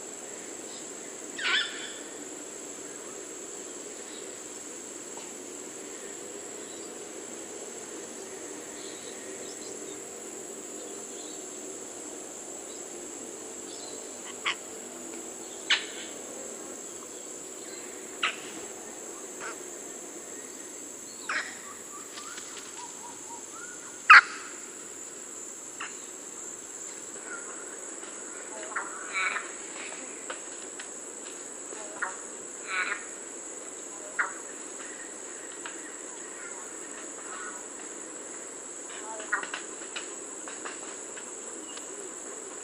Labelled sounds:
Palm Cockatoo (Probosciger aterrimus)
- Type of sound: call